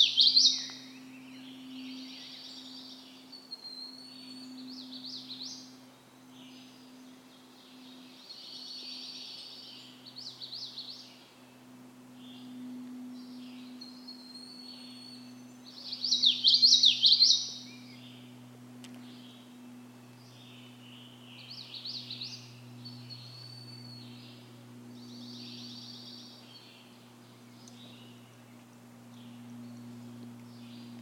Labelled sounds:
Common Yellowthroat (Geothlypis trichas)
- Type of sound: song